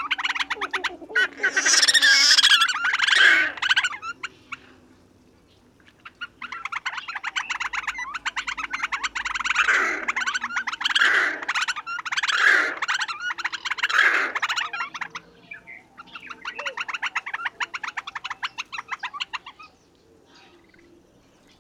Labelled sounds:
Black Crake (Zapornia flavirostra)
- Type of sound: call